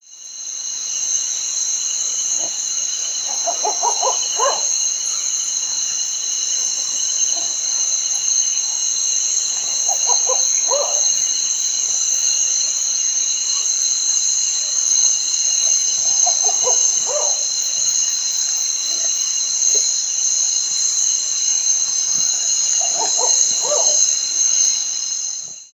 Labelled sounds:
Black-banded Owl (Strix huhula)
- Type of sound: song
- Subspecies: albomarginata
- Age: adult
- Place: Ruta Nacional 101, A. S. Domingo chico, departamento Iguazú, Misiones, Argentina
- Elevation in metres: 260
- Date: 2019-03-03 19:40
- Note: Un individuo que vocalizaba en estrato alto, a 20 m del suelo, en un Cedro Misionero (Cedrela fissilis) con abundante Guembé (Philodendron bipinnatifidum), epífitas y lianas, en borde de selva con vegetación cerrada con presencia de Palo Rosa (Aspidosperma polyneuron)